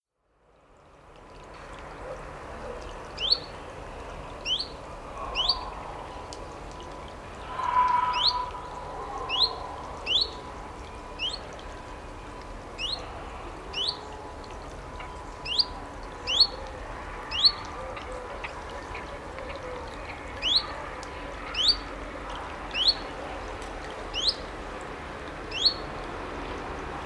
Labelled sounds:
Common Chiffchaff (Phylloscopus collybita)
- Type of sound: call
- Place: Pompiano, Provincia di Brescia, Lombardia, Italy
- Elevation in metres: 90
- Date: 2021-02-20 15:49